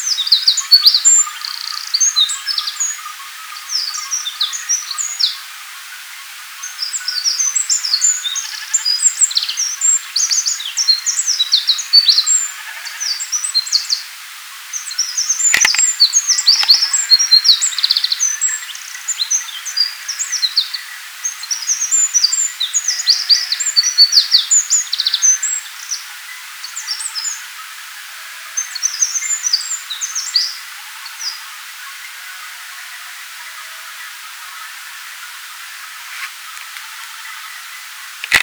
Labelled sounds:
Eurasian Wren (Troglodytes troglodytes)
- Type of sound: song